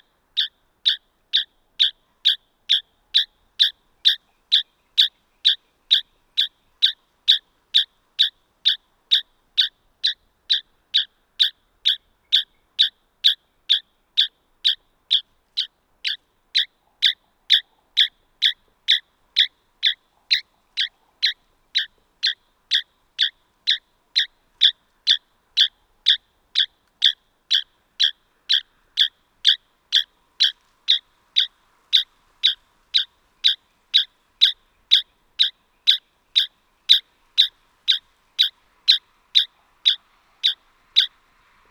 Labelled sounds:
Neblina Tapaculo (Scytalopus altirostris)
- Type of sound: song